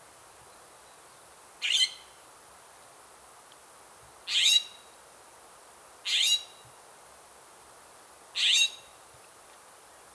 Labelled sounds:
Woodhouse's Scrub Jay (Aphelocoma woodhouseii)
- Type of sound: call